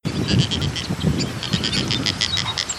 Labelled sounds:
Snail Kite (Rostrhamus sociabilis)
- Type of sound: flight call, song
- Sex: male
- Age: adult
- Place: Setor Samambaia, mata seca, perto da UFG-Agronomia, Goiânia-Goiás, Brazil
- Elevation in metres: 750
- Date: 2021-12-08 8:05